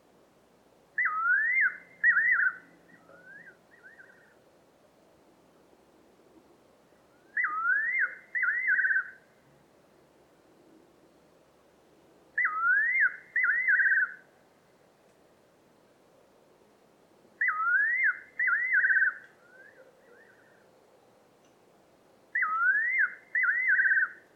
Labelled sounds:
Fiery-necked Nightjar (Caprimulgus pectoralis)
- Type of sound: song